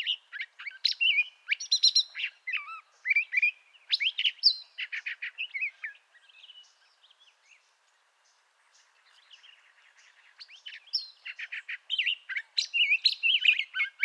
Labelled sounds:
Curve-billed Thrasher (Toxostoma curvirostre)
- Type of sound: song